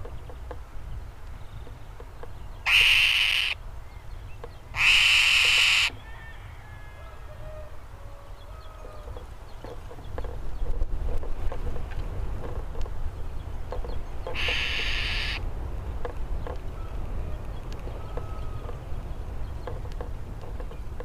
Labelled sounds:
Black-winged Kite (Elanus caeruleus)